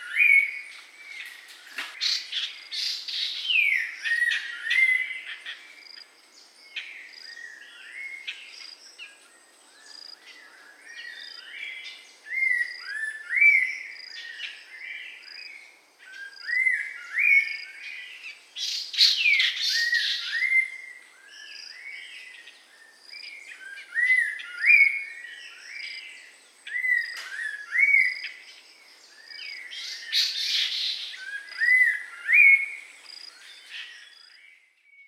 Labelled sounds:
Abbott's Babbler (Malacocincla abbotti)
- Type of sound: song